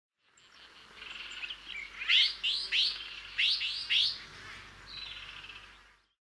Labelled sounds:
Baglafecht Weaver (Ploceus baglafecht)
- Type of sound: call
- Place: Oldonyosambu, Arusha, Tanzania
- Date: 2019-10-30 15:00